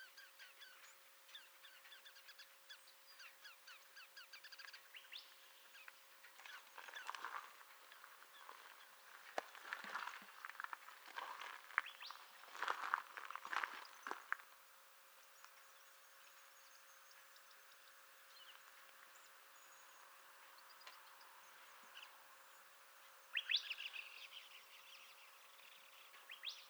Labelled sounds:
Curve-billed Thrasher (Toxostoma curvirostre)
- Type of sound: call